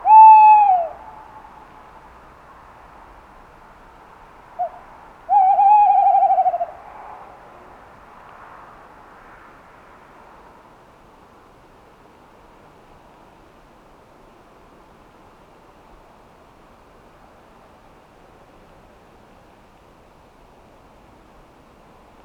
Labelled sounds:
Tawny Owl (Strix aluco)
- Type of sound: song